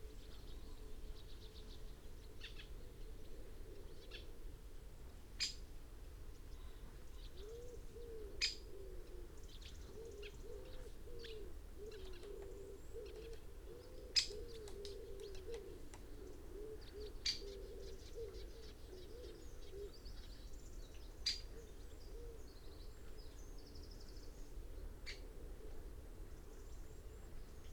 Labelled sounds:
Great Spotted Woodpecker (Dendrocopos major)
- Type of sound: call
- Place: Ryedale District (near West Lutton), North Yorkshire, England, United Kingdom
- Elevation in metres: 100
- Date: 2017-08-15 07:01